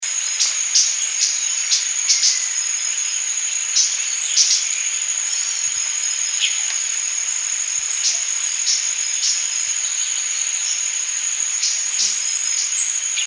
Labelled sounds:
Dusky-faced Tanager (Mitrospingus cassinii)
- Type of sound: call
- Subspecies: cassinii
- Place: Ecuador Rio Silanche, Pedro Vicente Maldonado, Pichincha, Ecuador
- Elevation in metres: 350
- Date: 2002-07-12 08:00